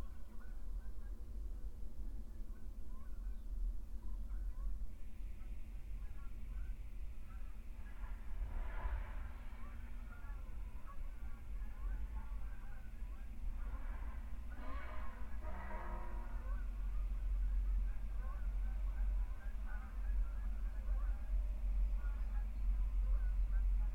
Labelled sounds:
Canada Goose (Branta canadensis)
- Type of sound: nocturnal flight call